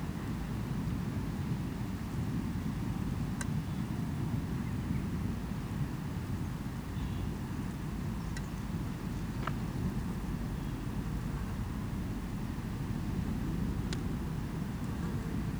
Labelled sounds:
Italian Dune Grasshopper (Omocestus uvarovi)
- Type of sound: calling song